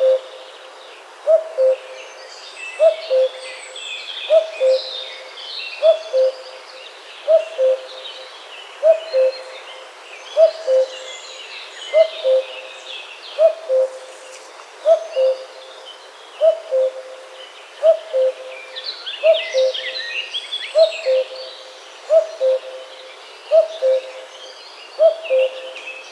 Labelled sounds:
Common Cuckoo (Cuculus canorus)
- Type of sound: song